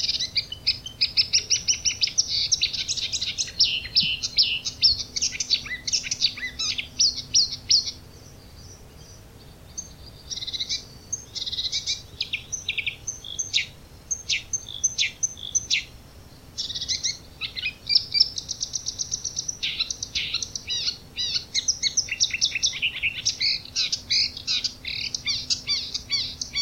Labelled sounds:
Marsh Warbler (Acrocephalus palustris)
- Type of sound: song